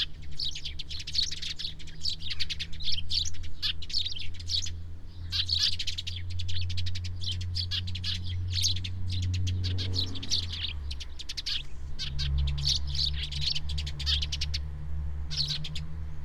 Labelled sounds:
Eurasian Tree Sparrow (Passer montanus)
- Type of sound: call